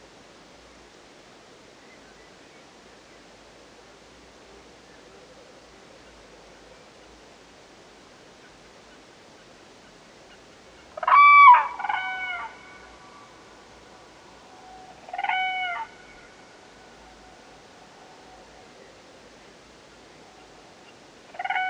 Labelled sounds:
Common Crane (Grus grus)